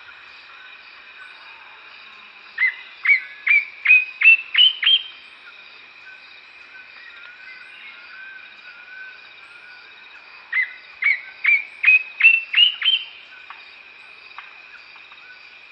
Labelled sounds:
Black Antbird (Cercomacroides serva)